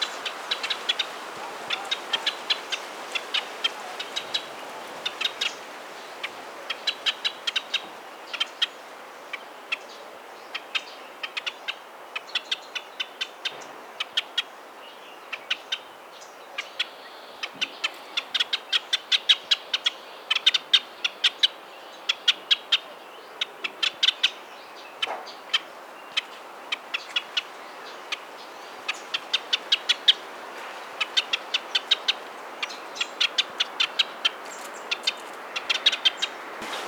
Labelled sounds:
Tacazze Sunbird (Nectarinia tacazze)
- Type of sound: call